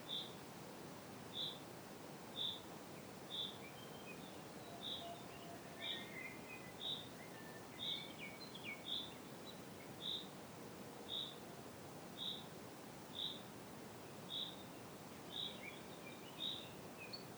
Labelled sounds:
Common Chaffinch (Fringilla coelebs)